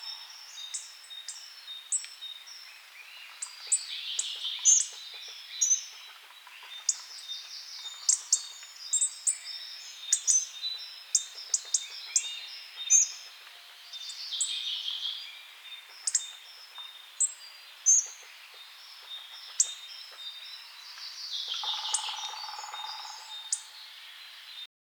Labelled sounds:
Hawfinch (Coccothraustes coccothraustes)
- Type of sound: call
- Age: adult
- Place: NSG Seeholz (near Dießen am Ammersee), Landsberg/L., Oberbayern, Bayern, Germany
- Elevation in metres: 550
- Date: 2021-02-21 07:56
- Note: 3 Coccothraustes in the top of a tree - in this area were a lot of Coccothraustes this morning